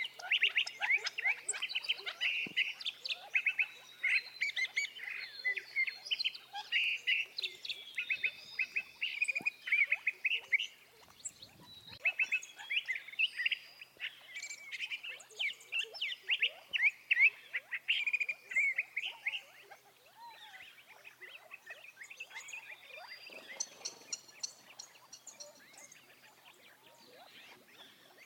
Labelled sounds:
Curve-billed Thrasher (Toxostoma curvirostre)
- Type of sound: song